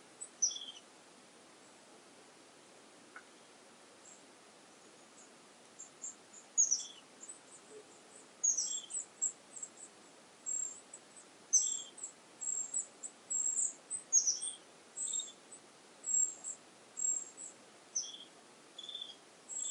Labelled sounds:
European Crested Tit (Lophophanes cristatus)
- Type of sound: call